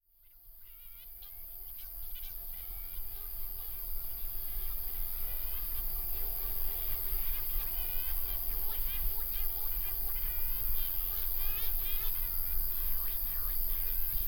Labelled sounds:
Cory's Shearwater (Calonectris borealis)
- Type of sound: flight call
- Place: Pico da Vigia, Santa Barbara, Portugal
- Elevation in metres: 110
- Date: 2022-07-23 10:30
- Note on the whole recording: Background babble of more distant birds over cliffs but others coming closer, right over accommodation, c300m inland from cliffs. Calling at night soon after birds started coming ashore. Recorded just after XC744859 was obtained